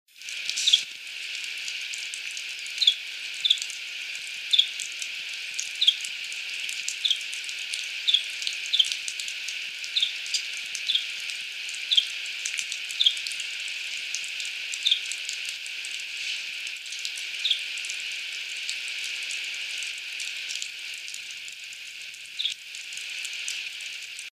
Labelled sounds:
Long-tailed Silky-flycatcher (Ptiliogonys caudatus)
- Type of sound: song
- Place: Dantica Lodge, San Gerardo de Dota, Dota, Cartago, Costa Rica
- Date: 2008-11-24